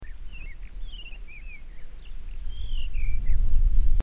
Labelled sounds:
Sooty Chat (Myrmecocichla nigra)
- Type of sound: song
- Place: Nyambaka, Vina, Adamawa, Cameroon
- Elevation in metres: 1100
- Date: 1997-12-13 08:00